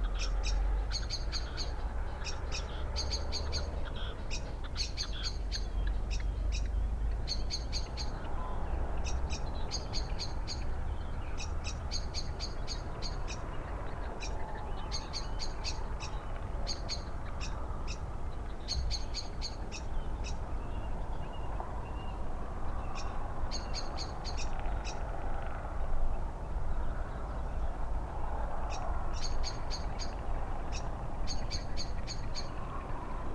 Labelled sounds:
Common Blackbird (Turdus merula)